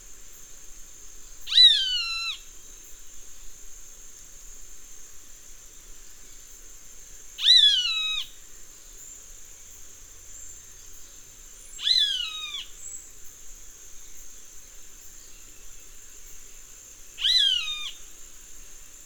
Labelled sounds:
Roadside Hawk (Rupornis magnirostris)
- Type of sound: song
- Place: Matías Romero Avendaño, Oaxaca, Mexico
- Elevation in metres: 110
- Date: 2013-07-17 10:00
- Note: Tascam DR05 et Parabole Telinga mono - Amplified x10 with Audacity. Mexico, Rancho Quatro Hermano le 17 juillet 2013. Avec Manuel Grosselet